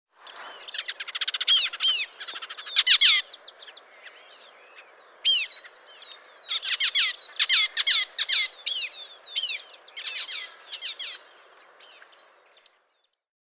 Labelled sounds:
Austral Blackbird (Curaeus curaeus)